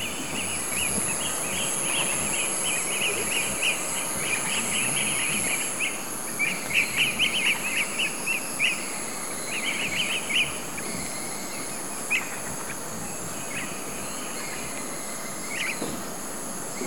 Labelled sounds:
Blue-throated Bee-eater (Merops viridis)
- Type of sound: flight call